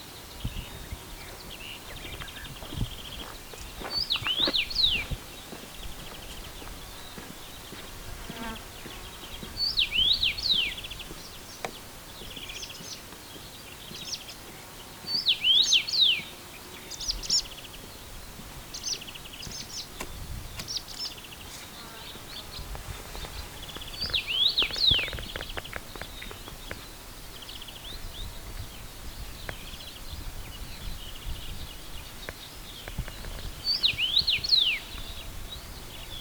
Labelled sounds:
Common Rosefinch (Carpodacus erythrinus)
- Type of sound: song